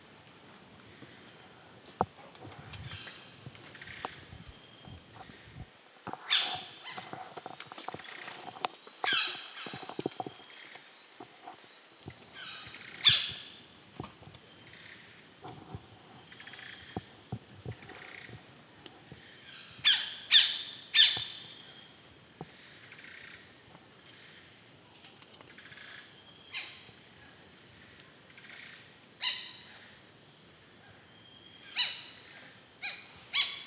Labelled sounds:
Black-necked Red Cotinga (Phoenicircus nigricollis)
- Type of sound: call, song
- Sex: male
- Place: Leticia, Amazonas, Colombia
- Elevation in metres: 100
- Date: 2024-02-29 10:30